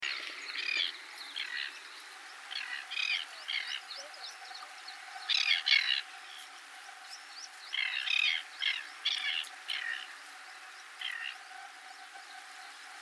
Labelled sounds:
Greater Crested Tern (Thalasseus bergii)
- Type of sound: flight call
- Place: Agshi Mudflats, North Goa, Goa, India
- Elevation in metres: 0
- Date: 2020-10-04 08:30
- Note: two birds flying in pair